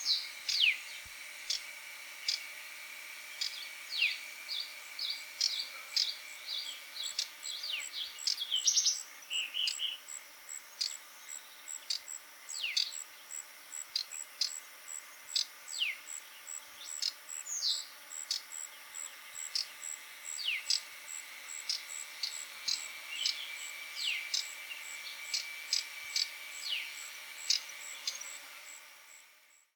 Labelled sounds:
Aberrant Bush Warbler (Horornis flavolivaceus)
- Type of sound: call